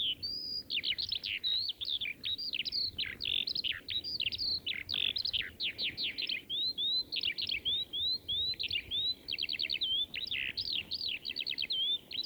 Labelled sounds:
Eurasian Skylark (Alauda arvensis)
- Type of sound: song